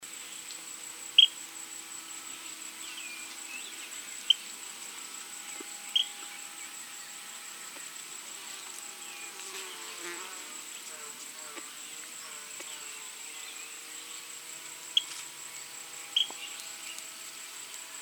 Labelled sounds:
Hangnest Tody-Tyrant (Hemitriccus nidipendulus)
- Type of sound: call, song
- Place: Arujá, São Paulo, Brazil
- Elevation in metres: 850
- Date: 2001-10-12 13:30
- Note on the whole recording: cleared area bordered by dry scrub and bracken